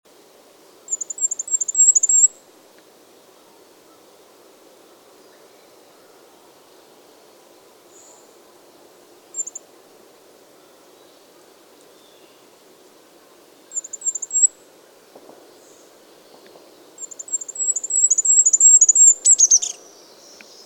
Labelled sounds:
Goldcrest (Regulus regulus)
- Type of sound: song
- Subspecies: regulus
- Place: Hulkesteinse Bos, Zeewolde, Netherlands
- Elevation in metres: -4
- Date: 2009-02-21 11:00